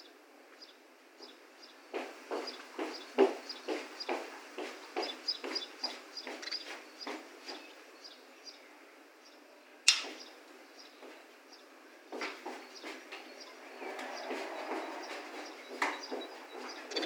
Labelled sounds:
House Sparrow (Passer domesticus)